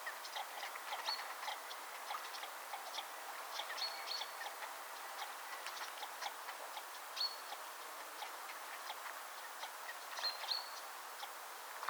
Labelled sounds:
Northern Shoveler (Spatula clypeata)
- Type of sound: song